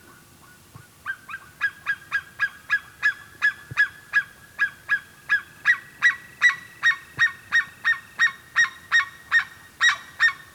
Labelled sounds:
Band-tailed Guan (Penelope argyrotis)
- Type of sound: call